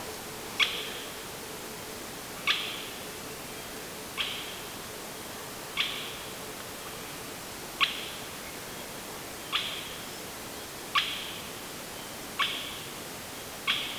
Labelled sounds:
African Goshawk (Accipiter tachiro)
- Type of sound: call
- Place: Nyamigado camp (and day trips from here), Mafwemiro forest, Mpwapwa, Dodoma Region, Tanzania
- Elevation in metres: 1996
- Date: 2019-06-16 06:18